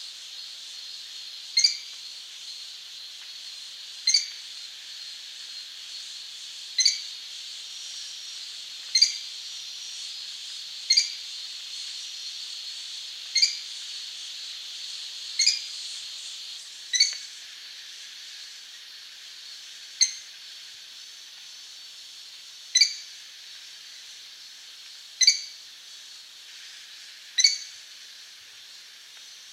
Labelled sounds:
White-bellied Tody-Tyrant (Hemitriccus griseipectus)